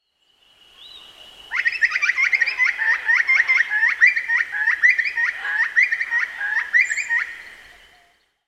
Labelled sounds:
Grey Butcherbird (Cracticus torquatus)
- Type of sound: song
- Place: Glen Davis, New South Wales, Australia
- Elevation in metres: 280
- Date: 2013-07-18 09:00